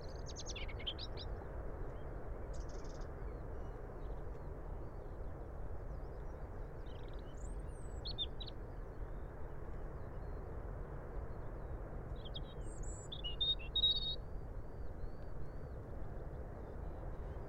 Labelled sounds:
European Robin (Erithacus rubecula)